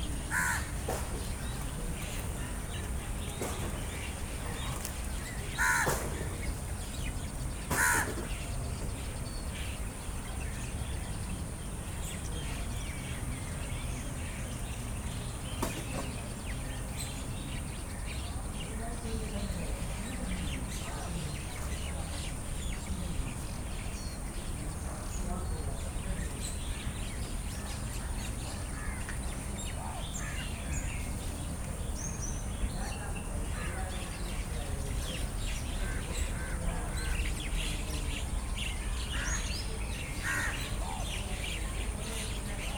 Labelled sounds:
Jungle Myna (Acridotheres fuscus)
- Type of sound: call
- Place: Bardez (near Calangute), North Goa, Goa, India
- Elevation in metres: 10
- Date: 2014-11-12 10:00